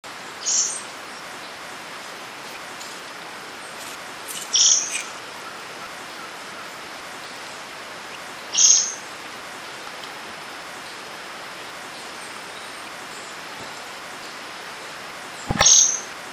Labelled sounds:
Ochre-breasted Foliage-gleaner (Anabacerthia lichtensteini)
- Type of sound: song
- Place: Trilha dos Tucanos, Tapirai, São Paulo, Brazil
- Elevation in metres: 750
- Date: 2018-09-08 10:44